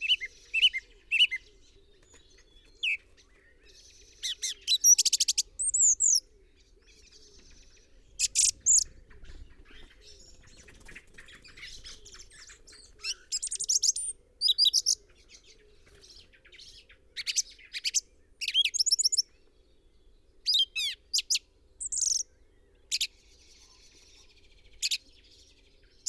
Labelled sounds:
Song Thrush (Turdus philomelos)
- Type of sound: song